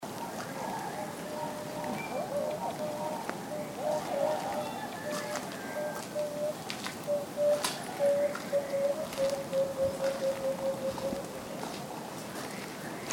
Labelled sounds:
Emerald-spotted Wood Dove (Turtur chalcospilos)
- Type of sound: call
- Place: Maji Moto, Osupuko, Narok County, Kenya
- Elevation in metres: 1900
- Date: 2019-09-19 08:00
- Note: May be Tropical Boubou or a coucal. See discussion for the identification